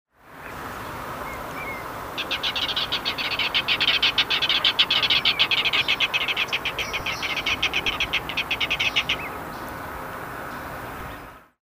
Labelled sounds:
Ridgway's Rail (Rallus obsoletus)
- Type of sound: call
- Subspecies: levipes
- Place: Seacoast Dr, Imperial Beach, San Diego Co, California, United States
- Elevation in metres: 0
- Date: 2017-01-12 08:09